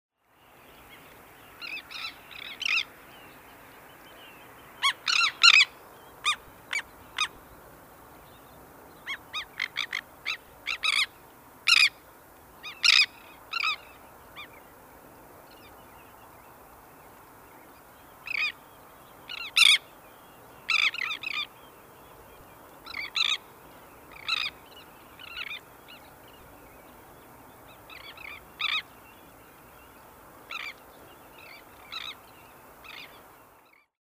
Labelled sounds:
Elegant Tern (Thalasseus elegans)
- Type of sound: flight call
- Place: J Street Marina, Chula Vista, San Diego Co, California, United States
- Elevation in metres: 0
- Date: 2020-06-05 07:31
- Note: 1/2 dozen in flight in flight